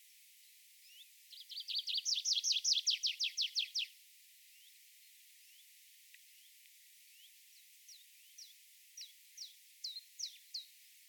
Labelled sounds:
Tree Pipit (Anthus trivialis)